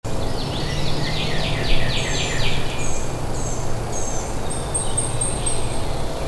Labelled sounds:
Blue-grey Gnatcatcher (Polioptila caerulea)
- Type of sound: song
- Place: Bunched Arrowhead Nature Preserve, Greenville County, South Carolina, United States
- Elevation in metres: 300
- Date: 2017-05-09 09:30
- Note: Open fields with young scrub and trees bordered by mature forests. I'm looking for the identity of the bird that sings between the Northern Cardinal and The Cape May Warbler. A series (4) of doublet downslurs between 8.5 and 6 kHz